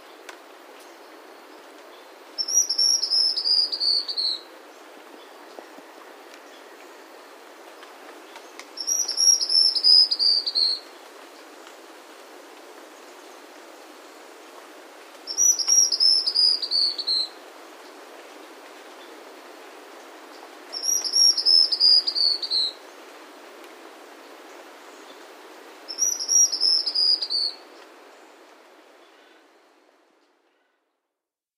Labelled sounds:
Squamate Antbird (Myrmoderus squamosus)
- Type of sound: song